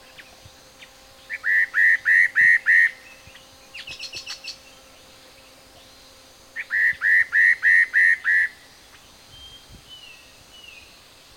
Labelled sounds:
Spot-breasted Parrotbill (Paradoxornis guttaticollis)
- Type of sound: call